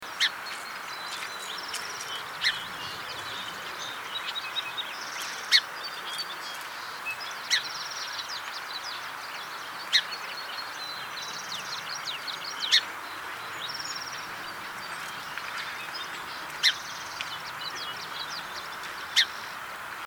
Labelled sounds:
Song Sparrow (Melospiza melodia)
- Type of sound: call
- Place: San Joquin Wildlife Sanctuary, Irvine, Orange County, California, United States
- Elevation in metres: 10
- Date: 2015-05-17 10:52